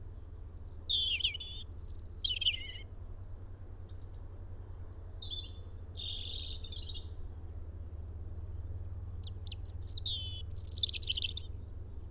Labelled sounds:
European Robin (Erithacus rubecula)
- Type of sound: song